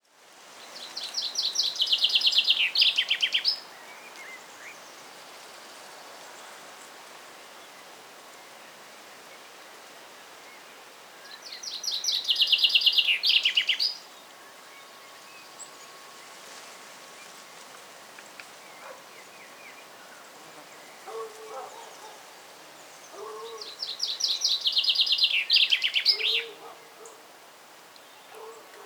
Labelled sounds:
Common Chaffinch (Fringilla coelebs)
- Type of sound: song
- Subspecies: coelebs
- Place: Salazac, Gard, Languedoc-Roussillon Midi-Pyrénées, France
- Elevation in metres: 260
- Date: 2016-06-09 20:05
- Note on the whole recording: Same bird as as XC333115. High-pass filtered (1000Hz, 6dB)